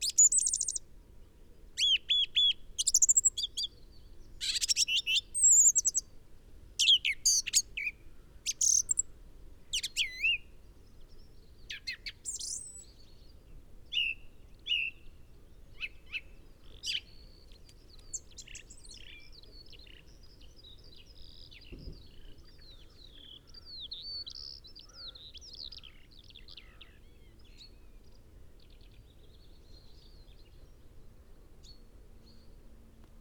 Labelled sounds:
Song Thrush (Turdus philomelos)
- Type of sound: song